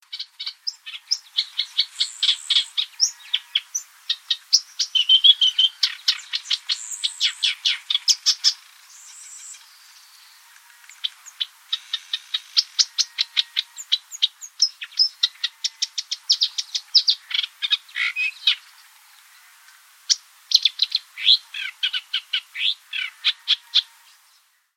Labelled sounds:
African Reed Warbler (Acrocephalus baeticatus)
- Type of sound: song
- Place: Willowmore, Western District, Eastern Cape, South Africa
- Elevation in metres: 1000
- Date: 2017-09-14 10:23
- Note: Calling from reeds alongside dry riverbed